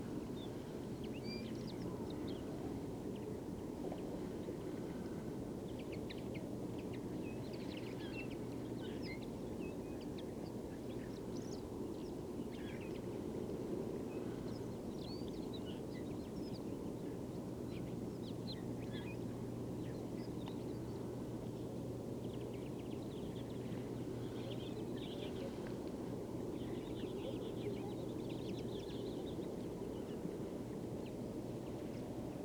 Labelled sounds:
Horned Lark (Eremophila alpestris)
- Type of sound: song
- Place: Saint-Quentin-en-Tourmont, Somme, Picardy, France
- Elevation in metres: 10
- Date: 2018-12-27 09:00